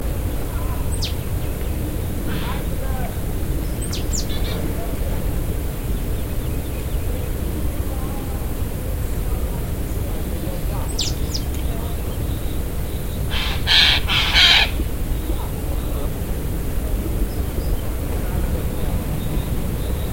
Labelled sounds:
Marsh Tit (Poecile palustris)
- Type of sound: call
- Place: kavel VI, Meijendel, Wassenaar, Zuid-Holland, Netherlands
- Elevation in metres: 0
- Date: 2016-03-13 12:00
- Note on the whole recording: Oak woodland in the dunes